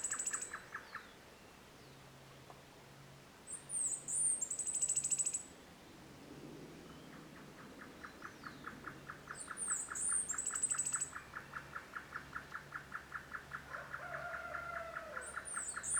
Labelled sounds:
Chestnut-capped Brushfinch (Arremon brunneinucha)
- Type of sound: song